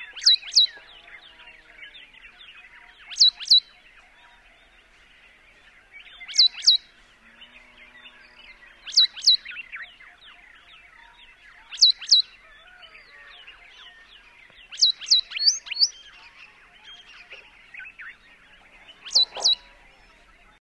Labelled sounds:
African Pied Wagtail (Motacilla aguimp)
- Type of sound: call